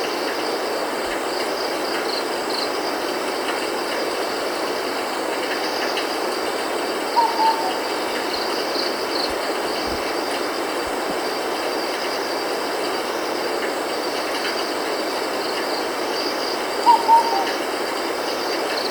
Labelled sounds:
Sulawesi Cuckoo (Cuculus crassirostris)
- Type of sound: song